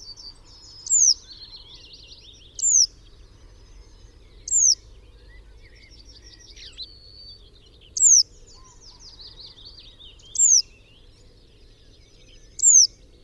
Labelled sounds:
Western Yellow Wagtail (Motacilla flava)